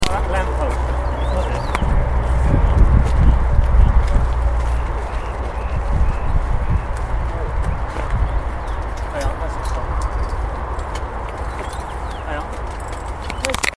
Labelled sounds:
Common Rosefinch (Carpodacus erythrinus)
- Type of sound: song
- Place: London Borough of Haringey (near London), Greater London, England, United Kingdom
- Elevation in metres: 10
- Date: 2010-06-13 10:00